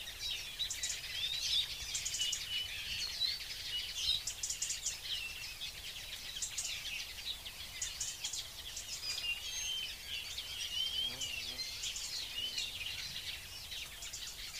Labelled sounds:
Common Linnet (Linaria cannabina)